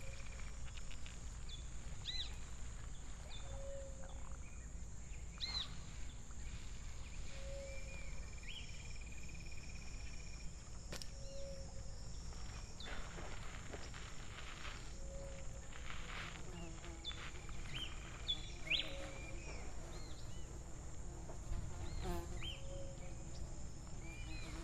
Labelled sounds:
Amazonian Streaked Antwren (Myrmotherula multostriata)